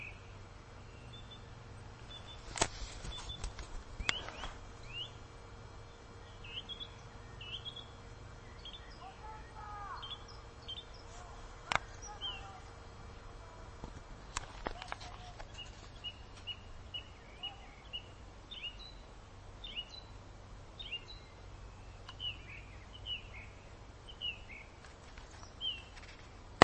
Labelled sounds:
Song Thrush (Turdus philomelos)
- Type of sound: song
- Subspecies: philomelos
- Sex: male
- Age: adult
- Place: Gmina Kęty (near Kobiernice), Powiat bielski, Śląskie, Poland
- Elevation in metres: 280
- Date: 2021-05-08 18:26